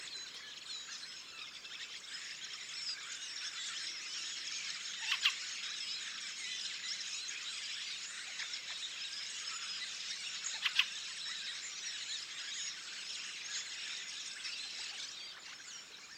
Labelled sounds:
Redwing (Turdus iliacus)
- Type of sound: song
- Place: Ireland (near Buttevant), Cork, County Cork, Ireland
- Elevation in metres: 90
- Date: 2021-02-01 13:00